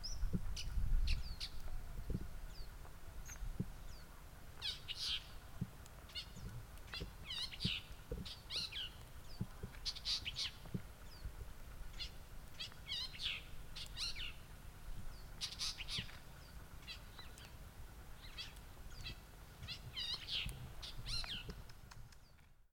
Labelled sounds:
Burmese Shrike (Lanius collurioides)
- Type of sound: song